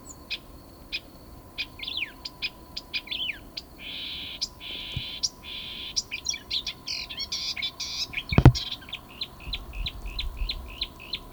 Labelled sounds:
Marsh Warbler (Acrocephalus palustris)
- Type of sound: song